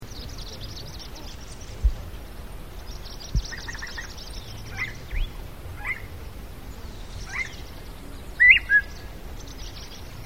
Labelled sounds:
Huayco Tinamou (Rhynchotus maculicollis)
- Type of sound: song
- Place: Chojña Khota, near Inquisivi, La Paz, Bolivia
- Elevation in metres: 3250
- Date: 1993-12-12 6:30